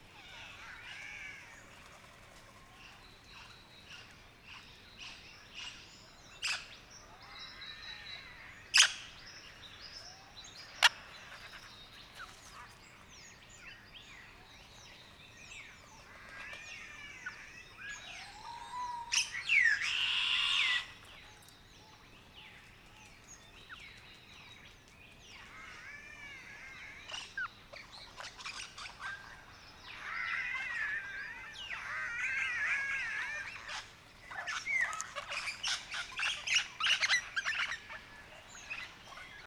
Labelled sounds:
Crimson Rosella (Platycercus elegans)
- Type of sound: call